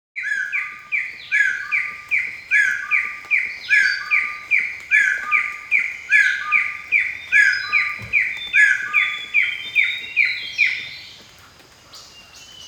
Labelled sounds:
Malayan Partridge (Arborophila campbelli)
- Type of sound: call
- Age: adult
- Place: Raub District (near Fraser's Hill), Pahang, Malaysia
- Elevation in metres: 1300
- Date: 2022-11-29 07:52
- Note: Covey of 9 adults and at least 4 chicks. Initially seen foraging on side of road. Covey walked up steep hill after we stopped. Probably recorded an alarm call given by one of the adults